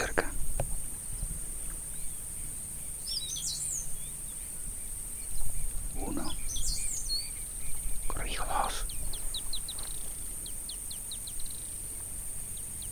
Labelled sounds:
Ibera Seedeater (Sporophila digiacomoi)